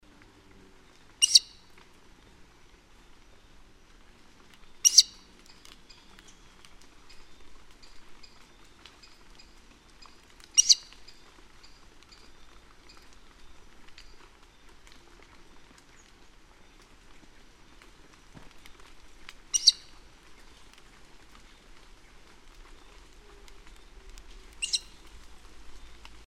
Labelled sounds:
Black-necked Aracari (Pteroglossus aracari)
- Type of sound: song
- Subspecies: aracari
- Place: Serra dos Carajás. Road to Salobo, Brazil
- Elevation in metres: 660
- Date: 2002-01-29 08:23